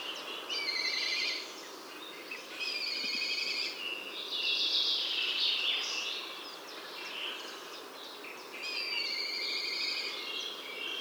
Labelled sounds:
Black Kite (Milvus migrans)
- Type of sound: call